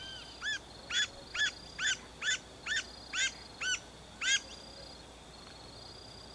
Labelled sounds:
Green-barred Woodpecker (Colaptes melanochloros)
- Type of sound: song
- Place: Lajeado, Lajeado, Rio Grande do Sul, Brazil
- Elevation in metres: 60
- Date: 2014-05-03 08:00